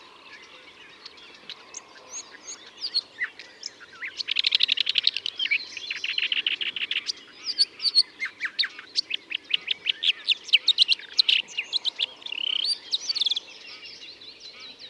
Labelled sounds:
Red-backed Shrike (Lanius collurio)
- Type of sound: song
- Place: Penderi, Valles pagasts, Latvia
- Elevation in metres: 40
- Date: 2006-06-04 07:18